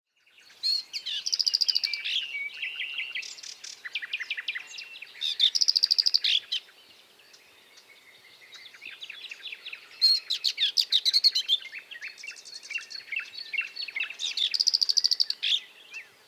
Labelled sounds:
Common Whitethroat (Curruca communis)
- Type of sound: aberrant, call, song
- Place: Darkesh, Maneh Va Samalqan, North Khorasan Province, Iran
- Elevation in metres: 1200
- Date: 2022-04-29 08:30
- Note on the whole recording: One call series at the end. Same bird as XC743503, XC743507, XC743508 and XC743509. High-pass filtered. sd702 + me66